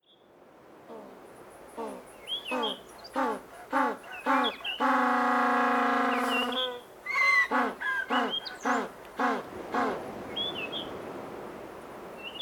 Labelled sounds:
African Penguin (Spheniscus demersus)
- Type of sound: call
- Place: Boulder's Beach, Boulder, Simon's Town, Cape, South Africa
- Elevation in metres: 0
- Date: 2012-09-24 08:35